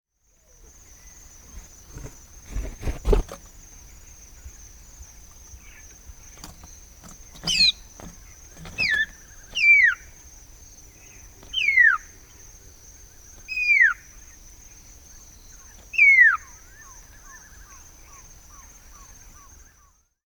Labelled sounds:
Pearl-spotted Owlet (Glaucidium perlatum)
- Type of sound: call, song
- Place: Manyeleti Game Reserve, South Africa
- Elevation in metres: 360
- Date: 2023-08-30 19:00